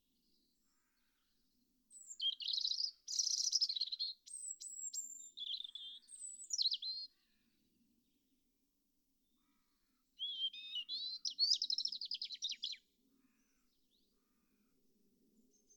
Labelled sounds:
European Robin (Erithacus rubecula)
- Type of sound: song